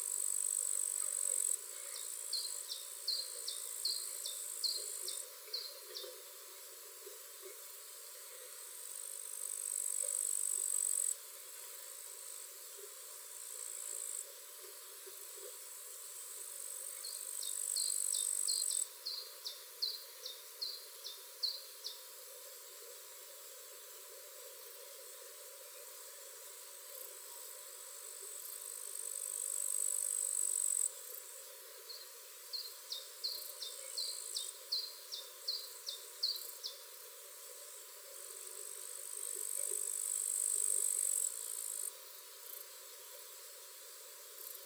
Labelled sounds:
Common Chiffchaff (Phylloscopus collybita)
- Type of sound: song